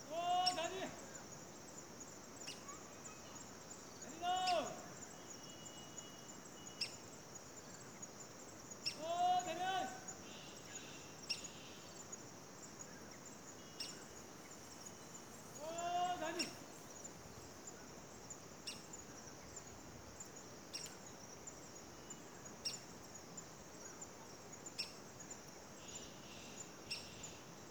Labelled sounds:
Indian Spotted Creeper (Salpornis spilonota)
- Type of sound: call